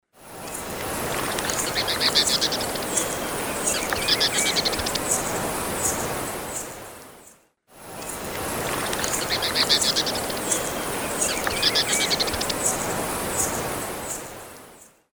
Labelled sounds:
White-chinned Swift (Cypseloides cryptus)
- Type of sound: flight call
- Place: Napo: 'Cabañas San Isidro', 1-2 km SW Cosanga, Ecuador
- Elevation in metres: 2100
- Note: Moore et al. 2013: Bird Sounds of Ecuador DVD 2 birds? Looped once